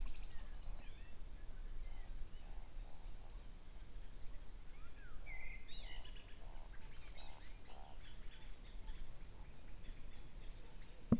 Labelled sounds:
Eurasian Woodcock (Scolopax rusticola)
- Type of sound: song
- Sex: male
- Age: adult
- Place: Mata do Estado, Portugal
- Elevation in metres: 300
- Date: 2023-04-24 21:05